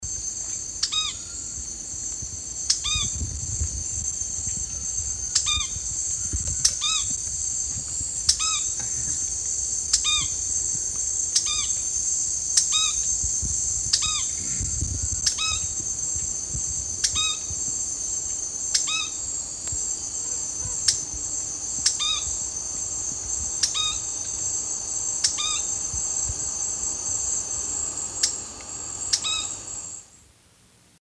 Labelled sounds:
Ruddy Spinetail (Synallaxis rutilans)
- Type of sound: song
- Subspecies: caquetensis
- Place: Orellana: 'Maxus' road km 37 (27 km SSE Pompeya), Ecuador
- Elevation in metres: 250
- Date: 1994-07-01 15:45